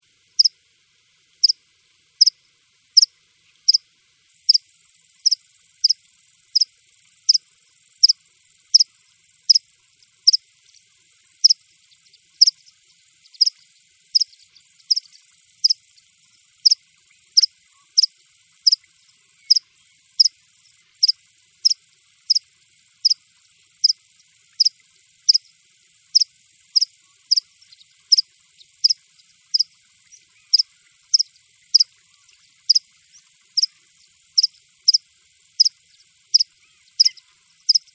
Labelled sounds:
Meadow Pipit (Anthus pratensis)
- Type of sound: alarm call
- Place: Kråks skjutfält, Karlsborg, Västergötland, Sweden
- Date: 2008-07-24